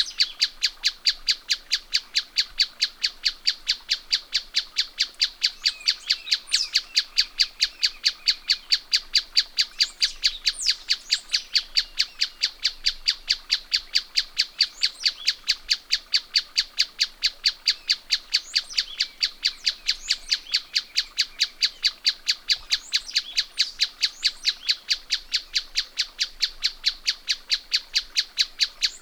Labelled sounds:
Mouse-colored Tapaculo (Scytalopus speluncae)
- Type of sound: song